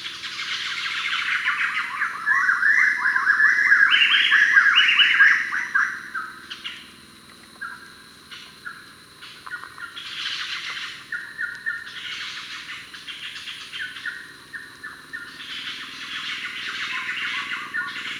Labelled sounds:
Black-hooded Laughingthrush (Garrulax milleti)
- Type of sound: call